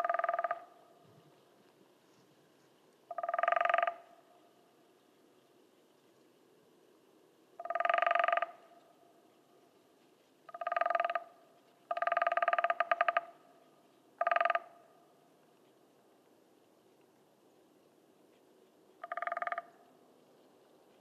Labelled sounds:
Arizona Woodpecker (Leuconotopicus arizonae)
- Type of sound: drumming